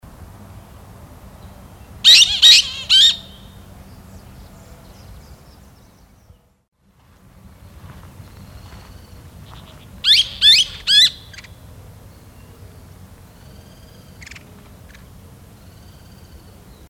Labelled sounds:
Scimitar-billed Woodcreeper (Drymornis bridgesii)
- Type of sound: call
- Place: Córdoba: Embalse, Argentina
- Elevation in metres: 537
- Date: 2015-02-05 17:30
- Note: Park with exotic trees (eucalyptus, conifers). During my 6 days of visit the species, common here, was heard throughout day, but never at dawn or dusk